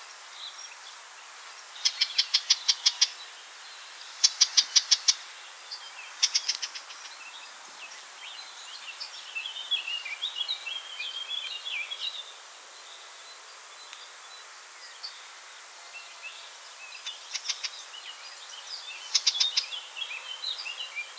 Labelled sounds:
Red-backed Shrike (Lanius collurio)